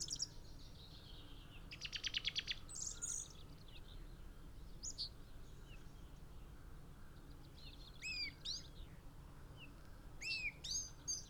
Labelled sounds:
Song Thrush (Turdus philomelos)
- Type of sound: song